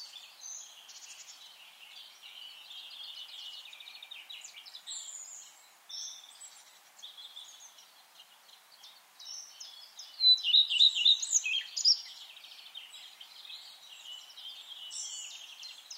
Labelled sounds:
Common Redstart (Phoenicurus phoenicurus)
- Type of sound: song